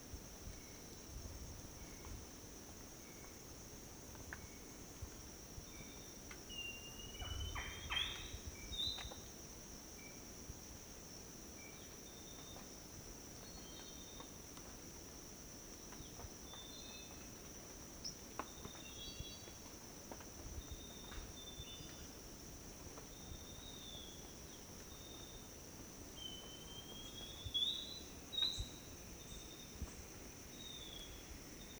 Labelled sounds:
Northern Schiffornis (Schiffornis veraepacis)
- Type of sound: song